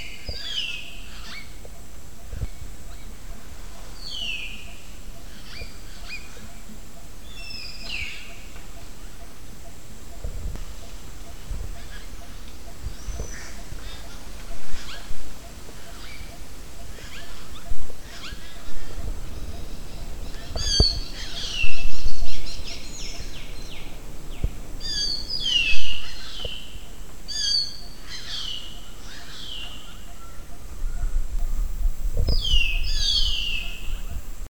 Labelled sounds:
Southern Hill Myna (Gracula indica)
- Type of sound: call